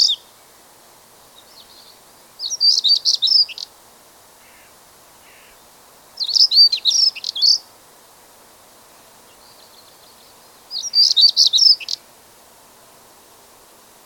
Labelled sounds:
European Stonechat (Saxicola rubicola)
- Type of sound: song